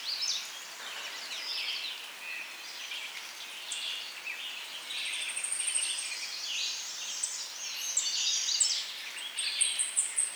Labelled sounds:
Blackpoll Warbler (Setophaga striata)
- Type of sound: song